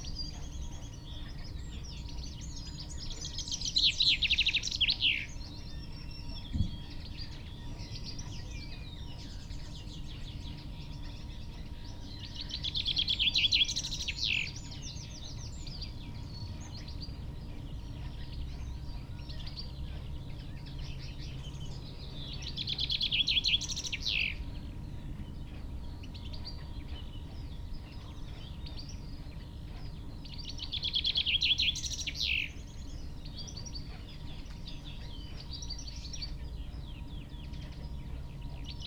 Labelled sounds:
Common Chaffinch (Fringilla coelebs)
- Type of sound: song